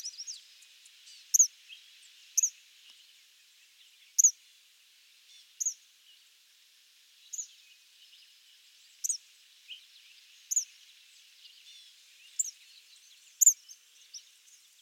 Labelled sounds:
Eastern Kingbird (Tyrannus tyrannus)